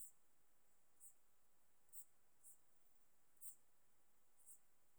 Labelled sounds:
Schmidt's Marbled Bush-cricket (Eupholidoptera schmidti)
- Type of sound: calling song
- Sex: male
- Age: adult
- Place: Vlorë, Dukat (village), Albania
- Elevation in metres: 370
- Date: 2023-07-28 01:39